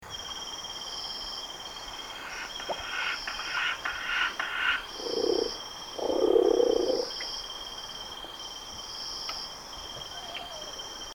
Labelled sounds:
White-backed Night Heron (Gorsachius leuconotus)
- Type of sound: song
- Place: Mushingashi, Mumbwa, Central Province, Zambia
- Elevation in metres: 1100
- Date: 2022-10-09 22:30
- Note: fly in after PB; perched; white back feathers exposed and spread as a coat